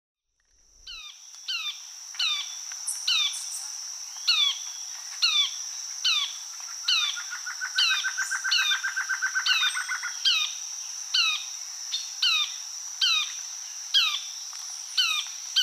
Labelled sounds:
Dusky-chested Flycatcher (Myiozetetes luteiventris)
- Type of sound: call
- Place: Piste Coralie - Roura, French Guiana
- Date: 2010-05-08 08:52
- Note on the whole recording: After playback - 3 recordings of the same two birds